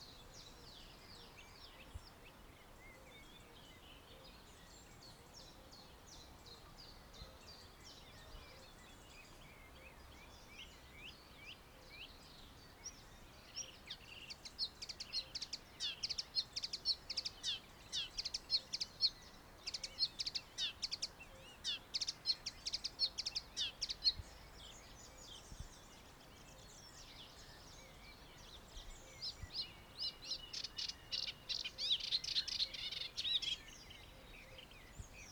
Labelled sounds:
Melodious Warbler (Hippolais polyglotta)
- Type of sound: song